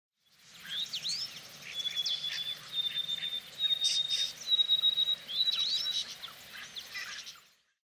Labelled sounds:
Eastern Ground Parrot (Pezoporus wallicus)
- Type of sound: song
- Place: Barren Grounds, New South Wales, Australia
- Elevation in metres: 600
- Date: 2012-10-16 06:30